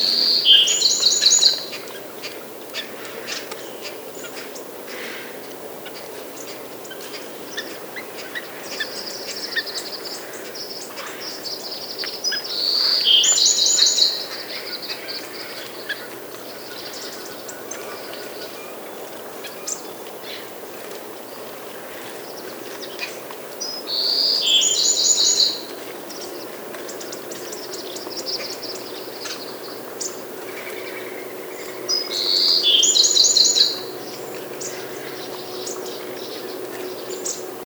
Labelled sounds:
Bewick's Wren (Thryomanes bewickii)
- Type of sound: song